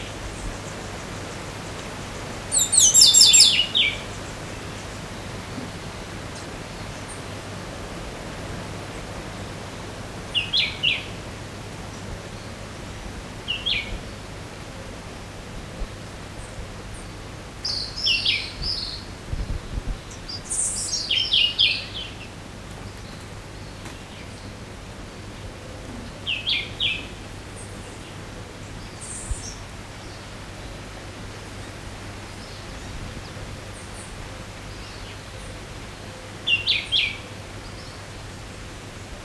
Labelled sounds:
Black-whiskered Vireo (Vireo altiloquus)
- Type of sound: song